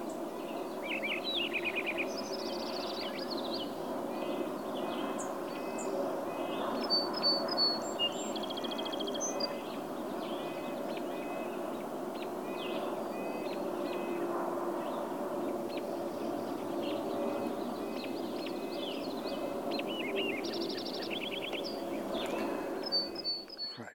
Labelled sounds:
Lincoln's Sparrow (Melospiza lincolnii)
- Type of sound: song